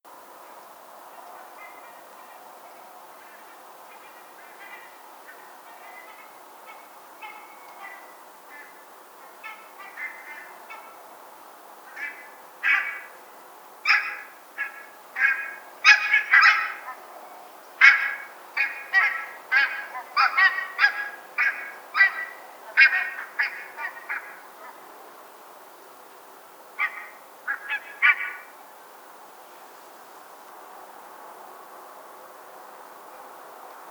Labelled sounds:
Barnacle Goose (Branta leucopsis)
- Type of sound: flight call, nocturnal flight call
- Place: Ida Gerhard, Netherlands
- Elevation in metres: 10
- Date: 2020-11-03 03:39